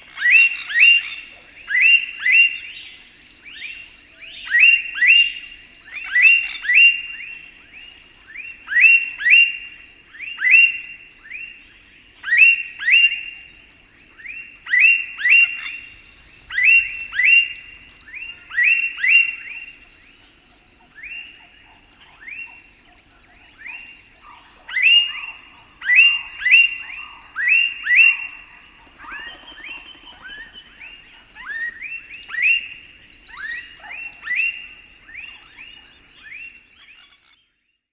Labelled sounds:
Blue-faced Honeyeater (Entomyzon cyanotis)
- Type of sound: song